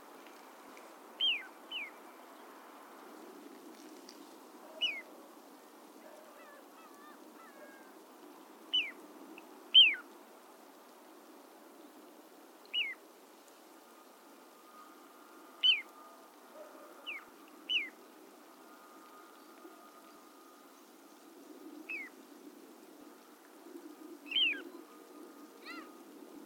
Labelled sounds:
Little Ringed Plover (Charadrius dubius)
- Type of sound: call
- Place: Kochang, Jeollabuk-do, South Korea
- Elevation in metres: 0
- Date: 2017-04-07 12:00